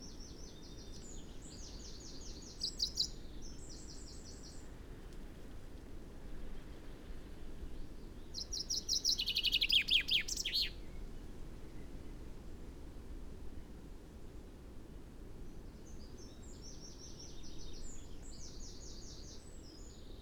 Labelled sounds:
Common Chaffinch (Fringilla coelebs)
- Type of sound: song
- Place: Sedgemoor, Somerset, England, United Kingdom
- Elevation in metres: 0
- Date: 2017-05-12 12:57